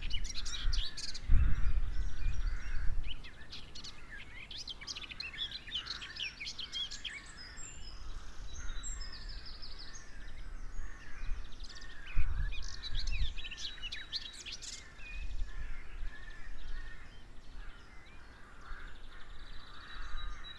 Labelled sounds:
Garden Warbler (Sylvia borin)
- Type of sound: song